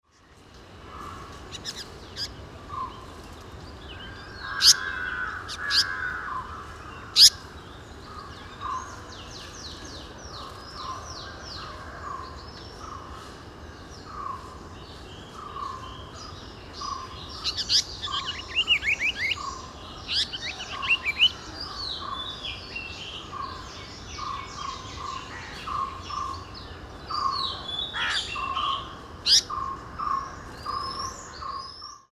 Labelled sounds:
Indian Paradise Flycatcher (Terpsiphone paradisi)
- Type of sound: call, song
- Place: Indian Institute of Science (IISc) Campus, Karnataka, India
- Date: 2019-04-04 6:24